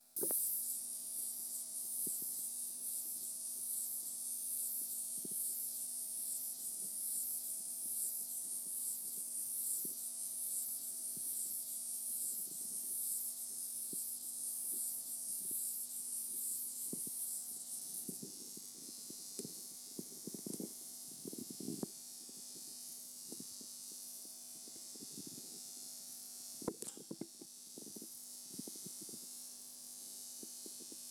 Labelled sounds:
Stripe-winged Grasshopper (Stenobothrus lineatus)
- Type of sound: calling song
- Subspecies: lineatus
- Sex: male
- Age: adult
- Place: Nordrhein-Westfalen, Breiniger Berg bei Aachen (laboratory breeding), Germany
- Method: studio recording